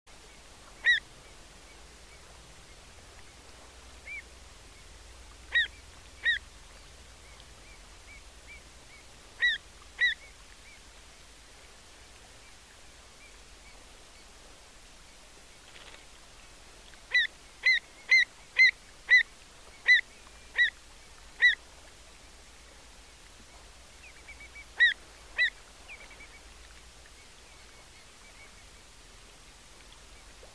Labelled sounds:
Pied Avocet (Recurvirostra avosetta)
- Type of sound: call
- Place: salinas de bonanza, sanlúcar de barrameda, cádiz, andalucía, Spain
- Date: 2016-08-07